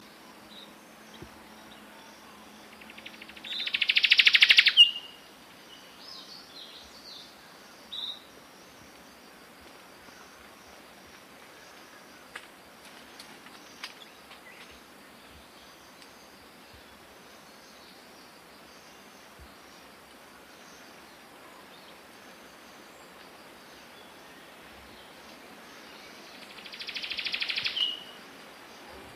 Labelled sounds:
Yellow-throated Whistler (Pachycephala macrorhyncha)
- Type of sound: Song
- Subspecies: calliope
- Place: Malahara, Muapitine, Lautem, East Timor
- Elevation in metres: 450
- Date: 2004-11-26 18:00